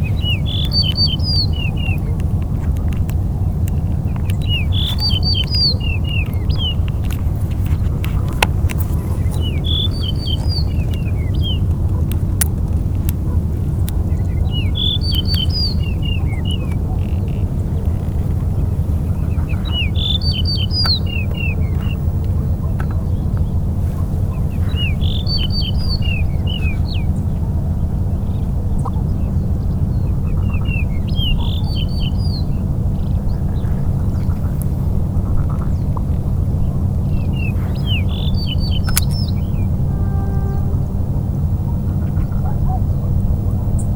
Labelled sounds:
Yellow-breasted Bunting (Emberiza aureola)
- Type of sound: song